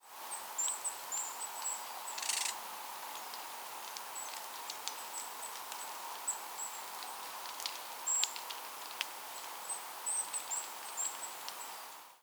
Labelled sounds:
Goldcrest (Regulus regulus)
- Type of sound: call, aggressive call, interaction call, rattle
- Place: Gemeinde Röns (near Röns), Feldkirch, Vorarlberg, Austria
- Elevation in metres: 600
- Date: 2021-11-21 10:25